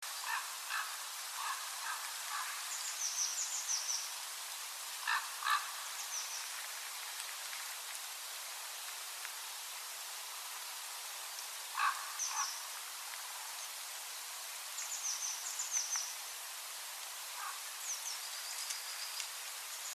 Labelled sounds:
Northern Raven (Corvus corax)
- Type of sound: flight call
- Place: Heiligenberg (Heidelberg), Karlsruhe, Baden-Württemberg, Germany
- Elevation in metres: 440
- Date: 2019-02-18 10:04